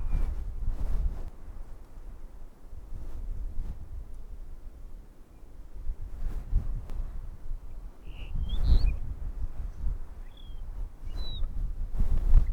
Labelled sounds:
Dupont's Lark (Chersophilus duponti)
- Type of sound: song